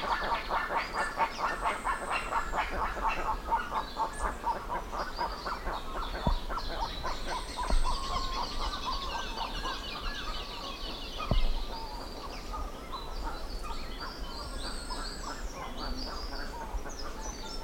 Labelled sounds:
Andean Guan (Penelope montagnii)
- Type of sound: call